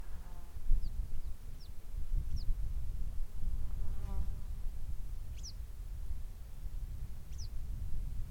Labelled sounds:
Western Yellow Wagtail (Motacilla flava)
- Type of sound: flight call
- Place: Speikkogel, Murtal, Styria, Austria
- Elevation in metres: 1993
- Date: 2023-09-12 08:30
- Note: single migrating individual